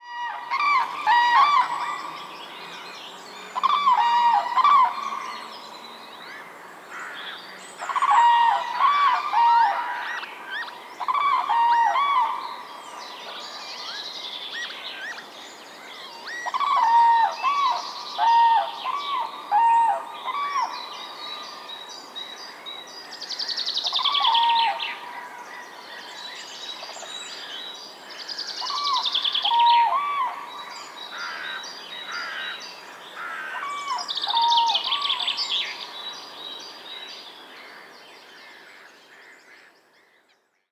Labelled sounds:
Common Crane (Grus grus)
- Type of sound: flight call
- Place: Östersundom, Helsinki, Uusimaa, Finland
- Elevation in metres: 0
- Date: 2021-04-22 07:45
- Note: A pair of Cranes flying by